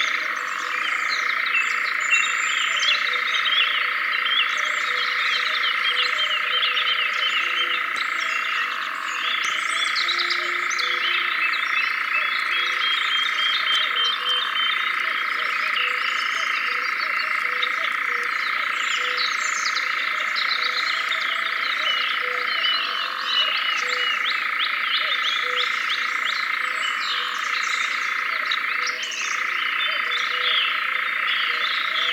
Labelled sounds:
European Nightjar (Caprimulgus europaeus)